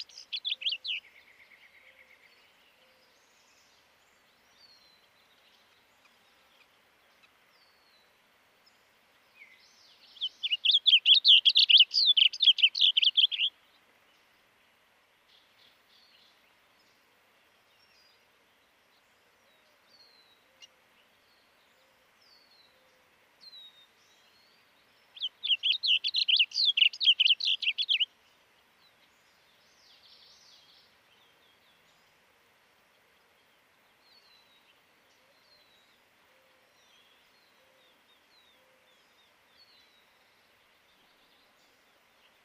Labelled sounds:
Blue Grosbeak (Passerina caerulea)